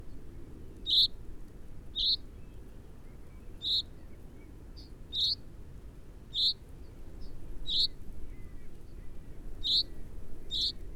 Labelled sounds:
Common Chaffinch (Fringilla coelebs)
- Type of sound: call, song
- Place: Ryedale District (near Helperthorpe), North Yorkshire, England, United Kingdom
- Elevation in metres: 80
- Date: 2014-03-15 06:12